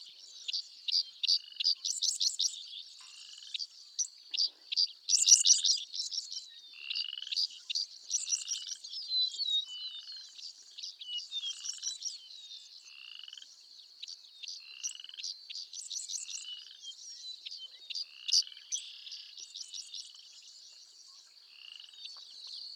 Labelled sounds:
Dickcissel (Spiza americana)
- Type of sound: dawn song